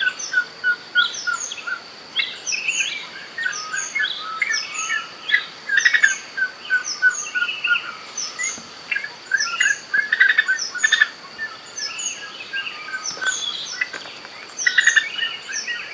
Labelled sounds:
Rusty-fronted Tody-Flycatcher (Poecilotriccus latirostris)
- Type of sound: song